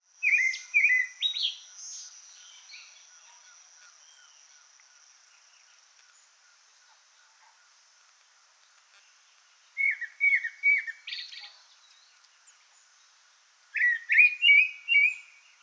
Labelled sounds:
Black-breasted Thrush (Turdus dissimilis)
- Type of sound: song
- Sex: male
- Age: adult
- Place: Chiang Dao Wildlife Sanctuary, Den Ya Khat substation, Chiang Dao District, Chiang Mai, Thailand
- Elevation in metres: 1100
- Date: 2022-04-12 12:30